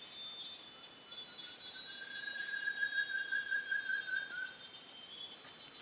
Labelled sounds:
Buff-throated Woodcreeper (Xiphorhynchus guttatus)
- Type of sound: song
- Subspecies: guttatoides
- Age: adult
- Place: Sinop, Mato Grosso, Rio azul, Brazil
- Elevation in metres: 320
- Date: 2022-09-23 17:07
- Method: in the hand